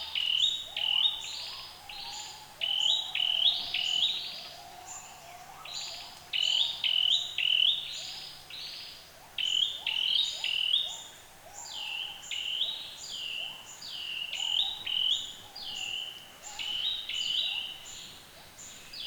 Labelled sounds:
Dark-necked Tailorbird (Orthotomus atrogularis)